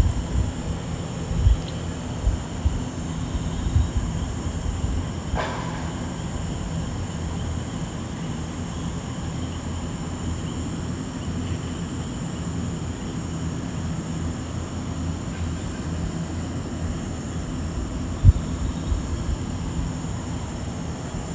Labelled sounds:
Puerto Rican Red-eyed Frog (Eleutherodactylus antillensis)